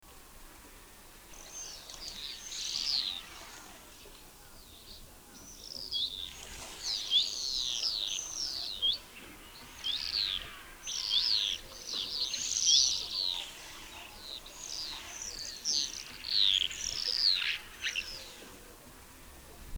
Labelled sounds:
Nyanza Swift (Apus niansae)
- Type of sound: call
- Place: Gemessa Gedel, Ethiopia
- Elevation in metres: 3200
- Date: 2014-12-21 08:00
- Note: natural vocalization; calls in flight from a very distant flock of birds that later approached much more closely (but alas didn't call), off the edge of a very tall cliff surrounded by open agricultural land